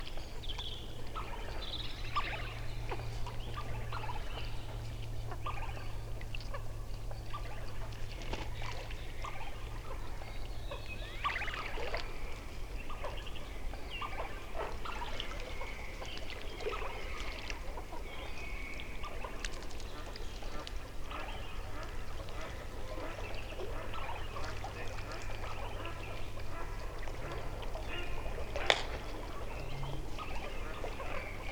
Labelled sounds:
Tufted Duck (Aythya fuligula)
- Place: Myran, Uppland, Sweden
- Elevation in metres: 40
- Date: 2022-05-03 21:43
- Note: Small lake